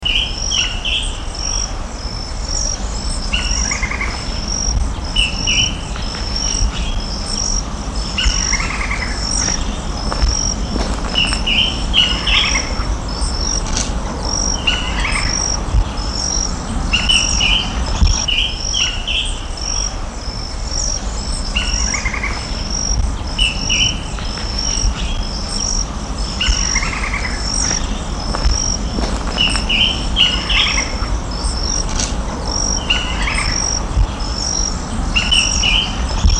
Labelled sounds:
Ferruginous Antbird (Drymophila ferruginea)
- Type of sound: alarm call, call, song
- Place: Fazenda Capricornio, Ubatuba, Brazil
- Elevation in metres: 30
- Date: 2001-10-22 07:00